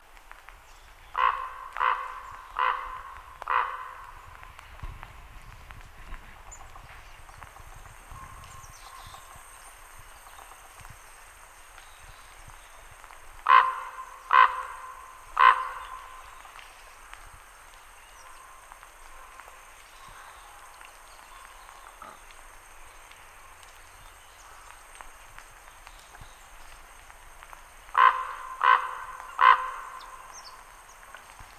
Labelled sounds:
Northern Raven (Corvus corax)
- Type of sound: call
- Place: Cuyamaca State Park, CA, United States
- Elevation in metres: 1000
- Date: 2007-02-20 11:10
- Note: ID certainty 100%. (Archiv. tape 500 side A track 503 seq. A)